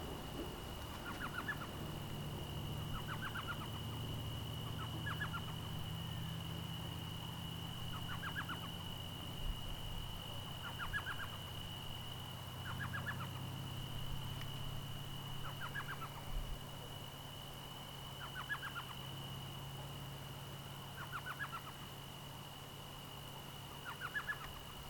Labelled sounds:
Elf Owl (Micrathene whitneyi)
- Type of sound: song
- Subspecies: sanfordi
- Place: San Antonio de la Sierra, Baja Sur, Mexico
- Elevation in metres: 750
- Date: 2022-02-05 09:00